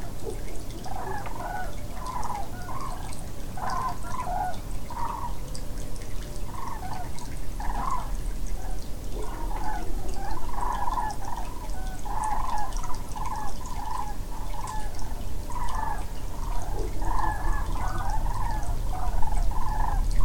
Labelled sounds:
Common Crane (Grus grus)